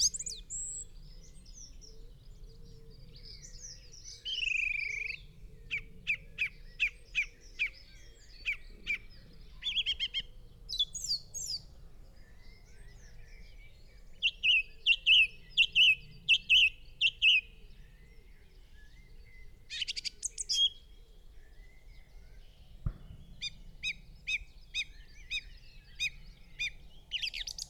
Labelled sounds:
Song Thrush (Turdus philomelos)
- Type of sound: song